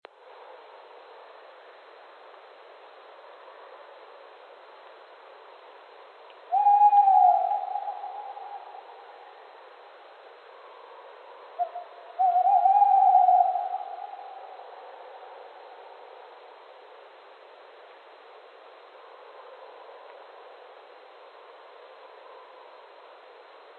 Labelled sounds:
Tawny Owl (Strix aluco)
- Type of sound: song
- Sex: male
- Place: Fischach (near Augsburg), Schwaben, Bayern, Germany
- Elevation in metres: 500
- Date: 2016-06-16 04:00
- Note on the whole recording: in a young beech wood (in mixed forest) -- sound was trapped .(hab.AA) ...vielen dank an 'katha u. max', die meinen recorder vorort brachten!